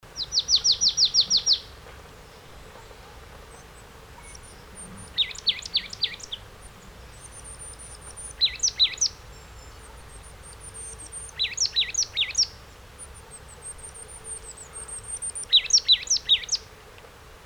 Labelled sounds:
Marsh Tit (Poecile palustris)
- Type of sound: alarm call, song
- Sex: male
- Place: Łomianki (near Łomianki Dolne), Warsaw West County, Masovian Voivodeship, Poland
- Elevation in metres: 80
- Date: 2013-04-11 15:40
- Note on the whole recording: Lonely male, in 0:07.640 alarm on adult female of Sparrowhawk, and song in different tonation after